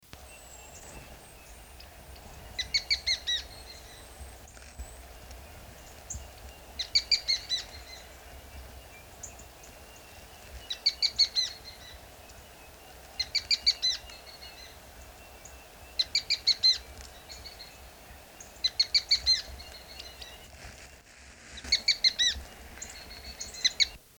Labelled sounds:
Rusty-headed Spinetail (Synallaxis fuscorufa)
- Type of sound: song
- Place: Sierra Nevada de Santa Marta; above San Lorenzo, Colombia
- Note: Previously published on AVoCet as AV9213. Certainty: 100%. ID determined by: not specifically indicated; recordist normally sees birds recorded and indicates if any question; matches knowns. GPS: xeno-canto